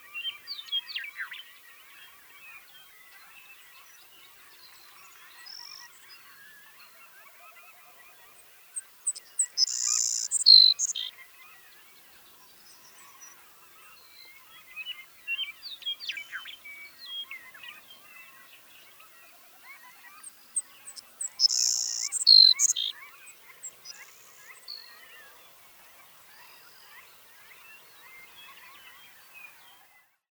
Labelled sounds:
Savannah Sparrow (Passerculus sandwichensis)
- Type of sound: song